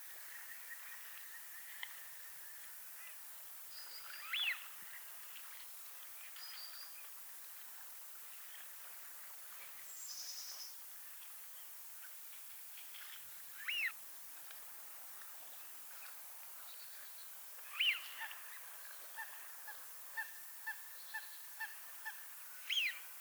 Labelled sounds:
Eurasian Wigeon (Mareca penelope)
- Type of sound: call